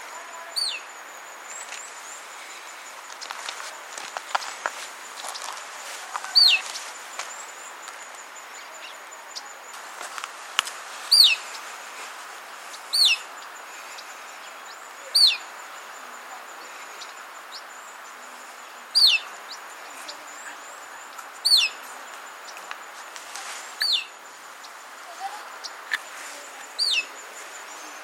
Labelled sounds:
Mocking Cliff Chat (Thamnolaea cinnamomeiventris)
- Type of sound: song
- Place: Jemma Escarpment, Ethiopia
- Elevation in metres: 2000
- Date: 2018-11-26 07:00